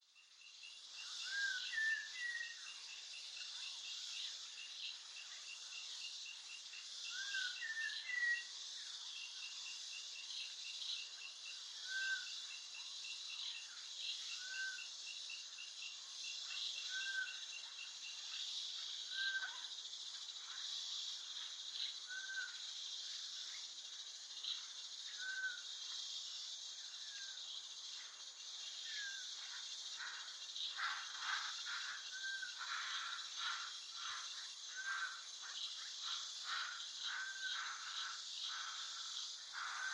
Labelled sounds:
White-tailed Alethe (Alethe diademata)
- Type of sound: call
- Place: Wulki Farm, Careysburg, Montserrado, Liberia
- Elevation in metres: 30
- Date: 2015-08-23 18:15
- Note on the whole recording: Two simple song phrases at start of recording, then repeating single note (call?). Probably same bird as XC269922 and XC269924